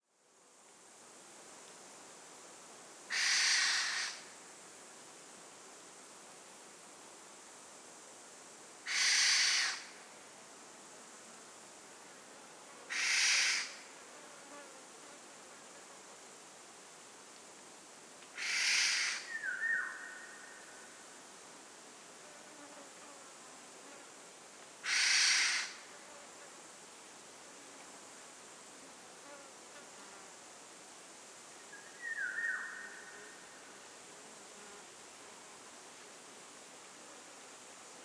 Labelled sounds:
Eurasian Golden Oriole (Oriolus oriolus)
- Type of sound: alarm call
- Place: Białowieża Forest (near Stare Masiewo), Hajnówka County, Podlaskie Voivodeship, Poland
- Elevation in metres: 170
- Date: 2021-07-24 12:05
- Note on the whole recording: Mixed forest, ME 66, Tascam DR-100 MK III. Like XC116934